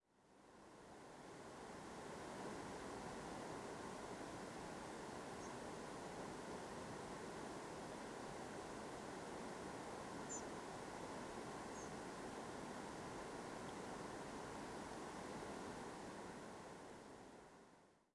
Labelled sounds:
Spotted Flycatcher (Muscicapa striata)
- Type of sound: nocturnal flight call
- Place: Hällögern; Västerbotten, Sweden
- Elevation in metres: 0
- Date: 2023-08-25 00:30